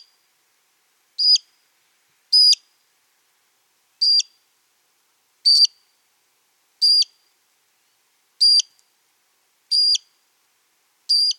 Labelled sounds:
Great Grey Shrike (Lanius excubitor)
- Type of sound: song